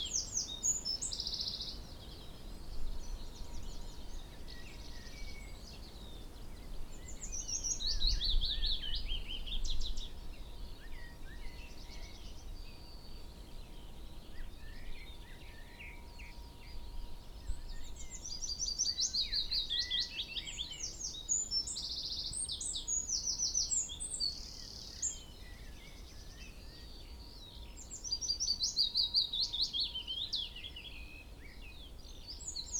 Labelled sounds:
Willow Warbler (Phylloscopus trochilus)
- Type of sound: song